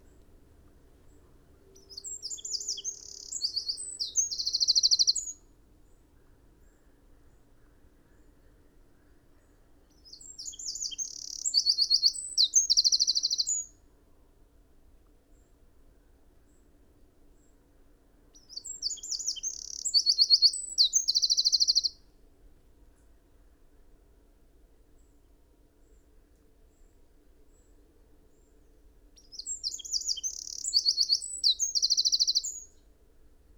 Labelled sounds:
Eurasian Wren (Troglodytes troglodytes)
- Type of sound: song
- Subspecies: troglodytes
- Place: Ryedale District (near West Lutton), North Yorkshire, England, United Kingdom
- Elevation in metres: 100
- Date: 2020-08-03 06:07